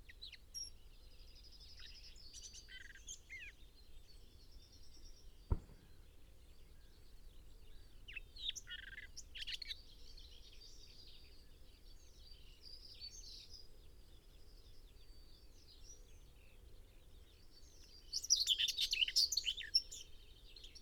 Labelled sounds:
Common Whitethroat (Curruca communis)